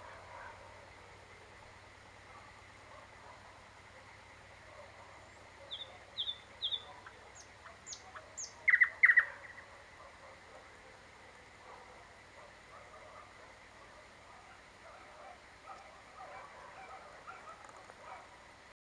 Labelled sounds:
Thrush Nightingale (Luscinia luscinia)
- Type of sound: song